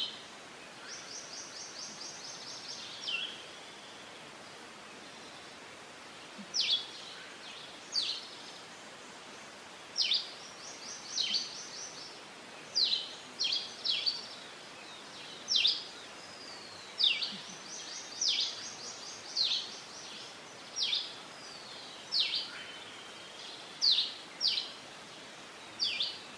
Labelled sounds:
Chivi Vireo (Vireo chivi)
- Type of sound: song